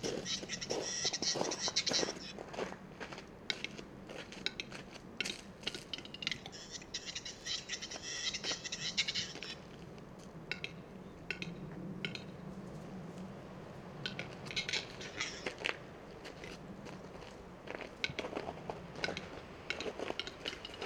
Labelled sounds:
Western Capercaillie (Tetrao urogallus)
- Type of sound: song